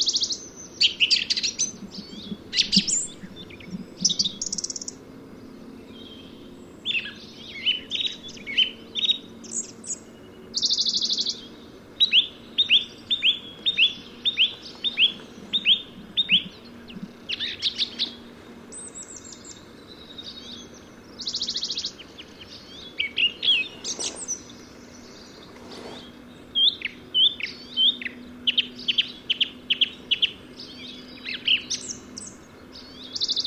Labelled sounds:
Song Thrush (Turdus philomelos)
- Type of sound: song